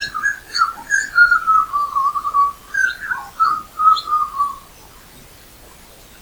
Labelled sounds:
Grey Butcherbird (Cracticus torquatus)
- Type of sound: song
- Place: Hornsby Heights, The Council of the Shire of Hornsby, New South Wales, Australia
- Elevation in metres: 190
- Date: 2016-10-16 06:30
- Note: Regular visiting wild bird in backyard. No playback. My mother calls it the 'Powerful Song'